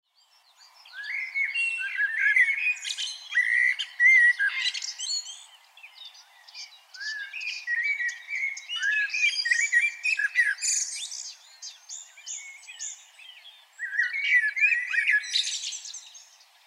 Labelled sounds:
Common Blackbird (Turdus merula)
- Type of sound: song
- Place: Lümanda vald, Saaremaa, Estonia
- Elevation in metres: 0
- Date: 2017-05-28 03:49
- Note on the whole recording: Two Blackbirds mixed singing. Recorded from webcam Beaver (Kobras), Lümanda vald, Saaremaa, Estonia